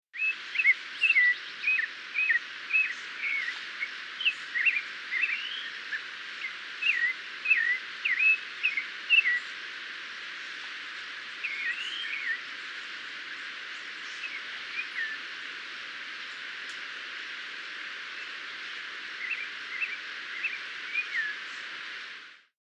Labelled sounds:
Clay-colored Thrush (Turdus grayi)
- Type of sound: song
- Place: entrance road to Tapantí NP, Cartago, Costa Rica
- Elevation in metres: 1250
- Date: 2010-03-16 15:00